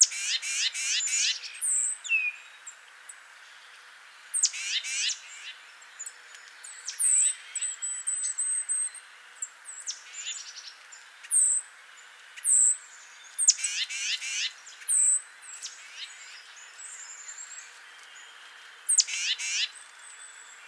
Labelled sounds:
Tufted Titmouse (Baeolophus bicolor)
- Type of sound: call